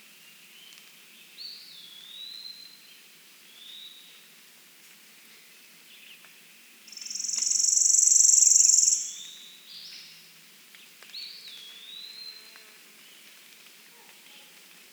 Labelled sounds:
Worm-eating Warbler (Helmitheros vermivorum)
- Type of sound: song